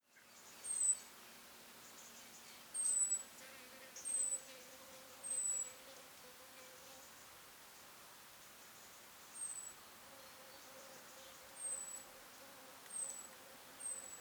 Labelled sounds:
Common Blackbird (Turdus merula)
- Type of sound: flight call
- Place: Santiago (near Tavira), Tavira, Faro, Portugal
- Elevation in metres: 10
- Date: 2019-09-27 09:54
- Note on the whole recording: ecorder: Zoom H1n. Windscreen: Zoom WSU-1 Editing: Audacity (High-pass filter, sound normalized)